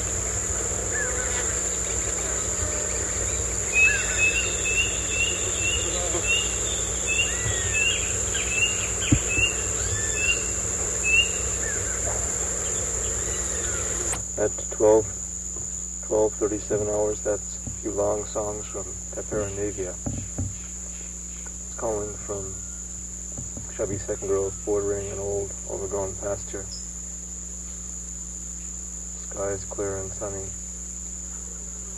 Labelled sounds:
Striped Cuckoo (Tapera naevia)
- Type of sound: song